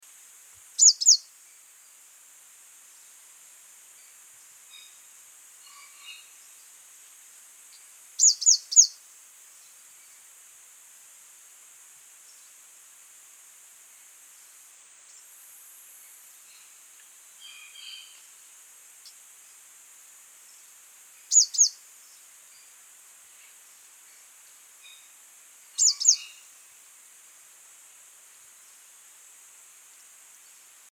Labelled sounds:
Purple-rumped Sunbird (Leptocoma zeylonica)
- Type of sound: call
- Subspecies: zeylonica
- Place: Sinharaja NP, Ratnapura, Sri Lanka
- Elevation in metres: 500
- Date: 2014-12-16